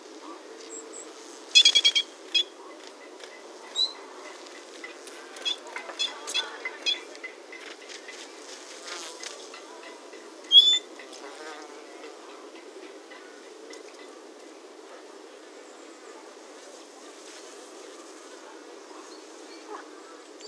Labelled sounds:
Corsican Finch (Carduelis corsicana)